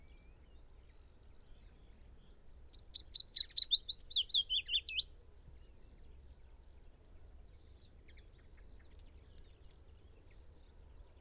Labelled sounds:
Willow Warbler (Phylloscopus trochilus)
- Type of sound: song
- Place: Ryedale District (near Helperthorpe), North Yorkshire, England, United Kingdom
- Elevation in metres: 90
- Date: 2016-04-28 06:28